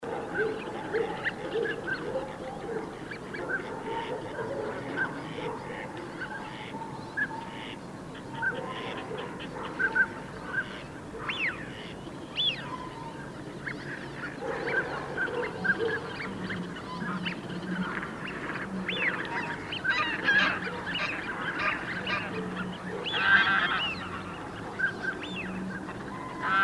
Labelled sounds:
Northern Pintail (Anas acuta)
- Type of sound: call, song
- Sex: female, male
- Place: Modlin - Estuary of Narew and Wkra Rivers, Poland
- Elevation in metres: 70
- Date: 2011-03-12 10:30
- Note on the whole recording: Flock on migration with other water flows